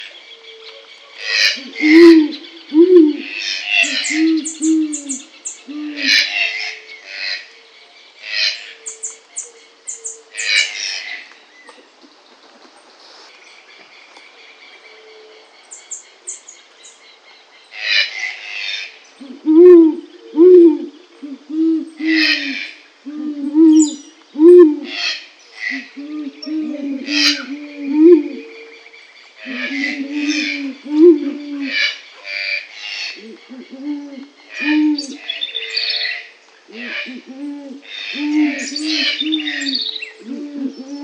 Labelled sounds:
Great Horned Owl (Bubo virginianus)
- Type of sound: duet
- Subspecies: nacurutu
- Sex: female, male
- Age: adult
- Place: Rio do Oeste, Santa Catarina, Brazil
- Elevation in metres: 340
- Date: 2021-08-15 09:30